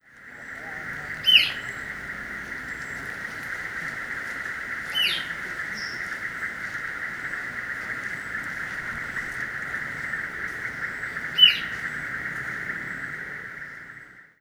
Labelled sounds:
White-browed Antbird (Myrmoborus leucophrys)
- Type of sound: call
- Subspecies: angustirostris
- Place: Peperpot plantation, Suriname
- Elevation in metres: 10
- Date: 2023-02-20 09:30